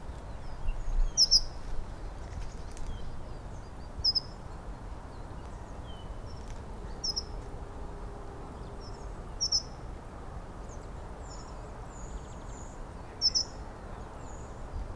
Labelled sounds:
Dunnock (Prunella modularis)
- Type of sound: alarm call
- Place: Kreisfreie Stadt Berlin (near Berlin), Berlin, Germany
- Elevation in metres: 80
- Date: 2023-10-17 10:00